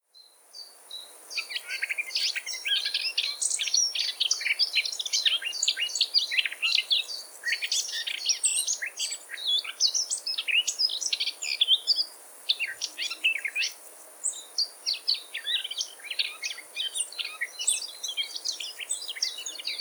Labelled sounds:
Garden Warbler (Sylvia borin)
- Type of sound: song
- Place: Marval, Haute-Vienne, Nouvelle-Aquitaine, France
- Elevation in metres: 340
- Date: 2020-07-11 17:00